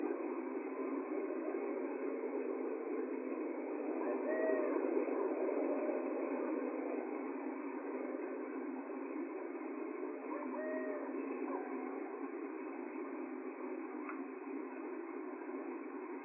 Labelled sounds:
Eurasian Collared Dove (Streptopelia decaocto)
- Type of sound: flight call, song
- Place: Bobingen / Schwettinger -in Bayern, Germany
- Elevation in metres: 516
- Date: 2021-08-16